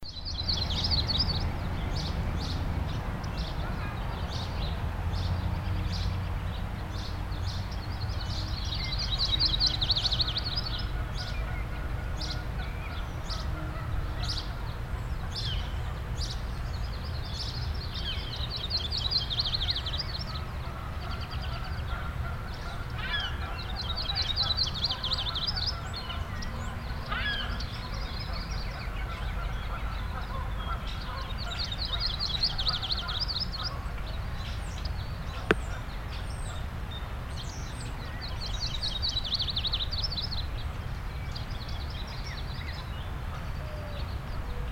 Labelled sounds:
Myrtle Warbler (Setophaga coronata)
- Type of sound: song
- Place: Great Falls, Cascade County, Montana, United States
- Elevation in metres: 1000
- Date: 2016-04-22 11:09